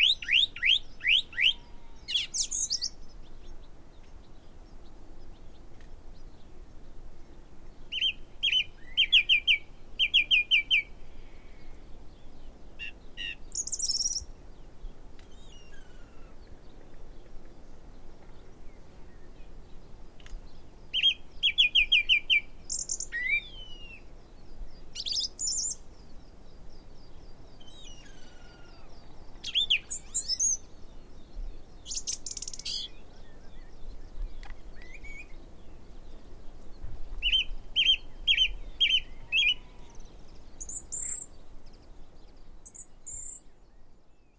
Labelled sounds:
Song Thrush (Turdus philomelos)
- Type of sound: song